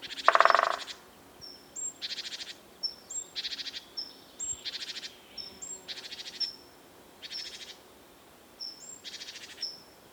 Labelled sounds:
Great Spotted Woodpecker (Dendrocopos major)
- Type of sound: drumming